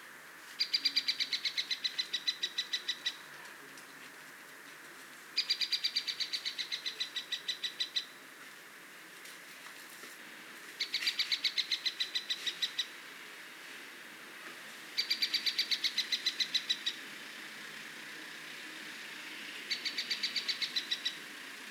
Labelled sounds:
Middle Spotted Woodpecker (Dendrocoptes medius)